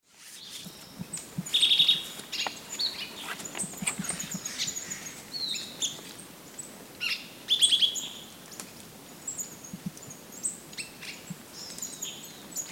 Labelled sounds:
Thick-billed Euphonia (Euphonia laniirostris)
- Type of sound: call, song
- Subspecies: hypoxantha
- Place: Reserva Natural La Ceiba (Zapotillo - Loja) Cabeza de Toro, Ecuador
- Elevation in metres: 460
- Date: 2014-09-02 06:30